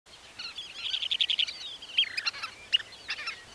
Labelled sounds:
Kentish Plover (Charadrius alexandrinus)
- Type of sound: flight call, song
- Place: brazo del este, sevilla, andalucía, Spain
- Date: 2016-05-20
- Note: El brazo del este es un complejo mosaico de campos de arroz, canales de irrigación de éstos y valdíos. Los canales de riego acaban llenándose de diferentes tipos de vegetación de humedal y congregan mucha vida. En concreto este audio está realizado en una extensión valdía